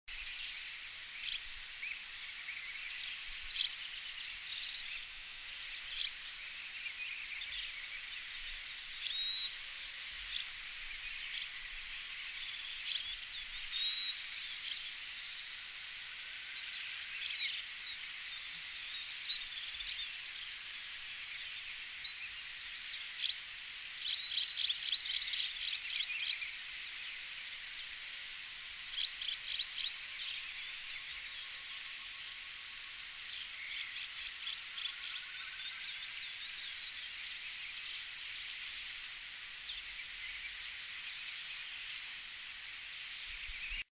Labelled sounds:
Southern Rough-winged Swallow (Stelgidopteryx ruficollis)
- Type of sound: song
- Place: Linha Emília, Dois Lajeados, Rio Grande do Sul, Brazil
- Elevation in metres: 200
- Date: 2009-09-17